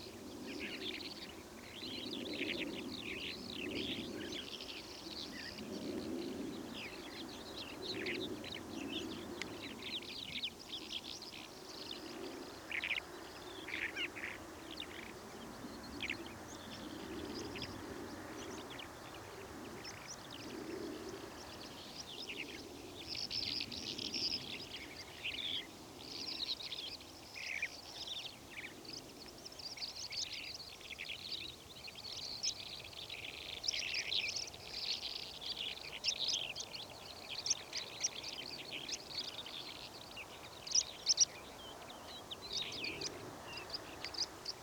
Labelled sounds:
Calandra Lark (Melanocorypha calandra)